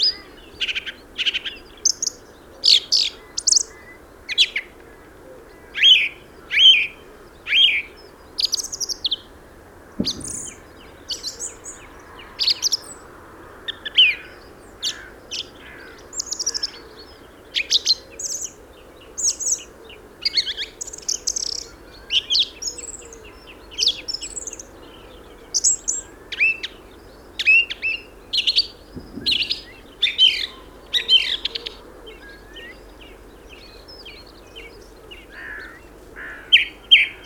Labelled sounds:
Song Thrush (Turdus philomelos)
- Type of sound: song
- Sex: male
- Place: Ryedale District (near West Lutton), North Yorkshire, England, United Kingdom
- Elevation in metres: 100
- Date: 2012-03-09 07:00
- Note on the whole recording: Song thrush soundscape ... not filtered ... parabolic ... background noise